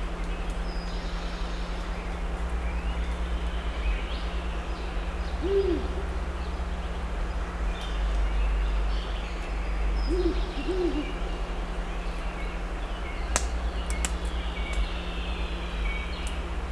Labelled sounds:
Ural Owl (Strix uralensis)